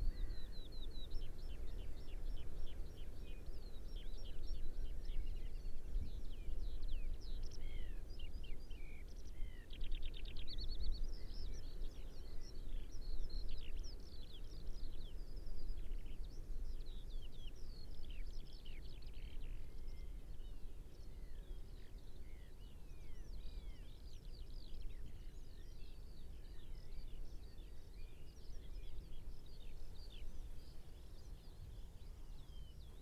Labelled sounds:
Eurasian Skylark (Alauda arvensis)
- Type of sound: song